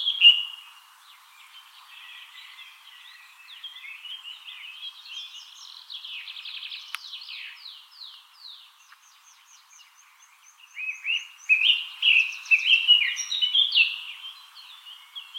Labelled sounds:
Eurasian Blackcap (Sylvia atricapilla)
- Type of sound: song